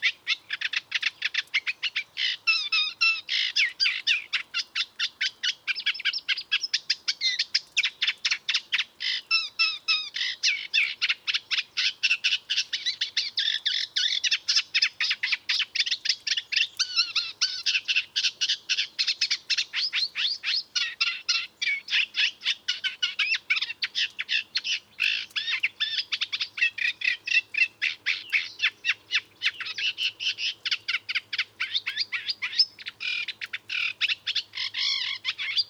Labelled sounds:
Eurasian Reed Warbler (Acrocephalus scirpaceus)
- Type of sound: song